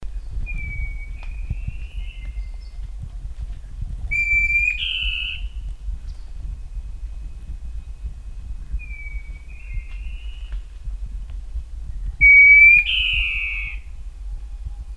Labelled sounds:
Marbled Wren-Babbler (Turdinus marmoratus)
- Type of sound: song
- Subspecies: marmoratus
- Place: Danau Ranau, Bukit Barisan Selatan NP, Lampung, Sumatra, Indonesia
- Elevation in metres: 1200
- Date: 2014-09-07 06:47